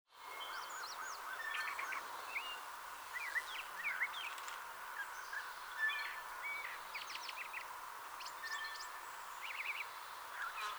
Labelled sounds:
Brown Thrasher (Toxostoma rufum)
- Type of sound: song
- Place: Huntingdon Valley, PA, United States
- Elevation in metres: 50
- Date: 2013-04-17 14:15
- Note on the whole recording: same bird as XC138605, flew down into bush and sang quiet song